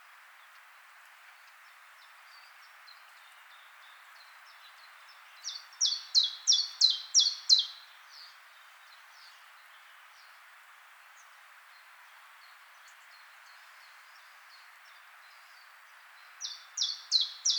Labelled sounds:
Common Chiffchaff (Phylloscopus collybita)
- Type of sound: song